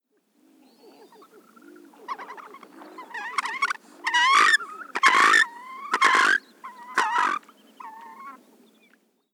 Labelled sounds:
Giant Coot (Fulica gigantea)
- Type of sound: call
- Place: Parinacota, XV Region, Chile
- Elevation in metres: 4400
- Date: 2019-08-03 10:00